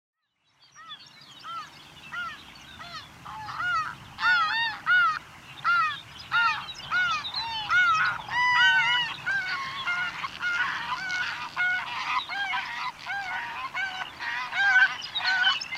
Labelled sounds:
Greater White-fronted Goose (Anser albifrons)
- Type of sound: call
- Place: Gaswell Road, Barrow, North Slope Borough, Alaska, United States
- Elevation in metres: 0
- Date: 2016-06-12 11:00
- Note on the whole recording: ID certainty 70%. Unusual calls, somewhat similar to Tundra Bean Goose